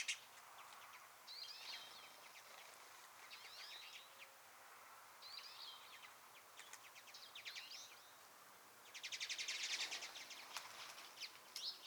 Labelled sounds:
Common Blackbird (Turdus merula)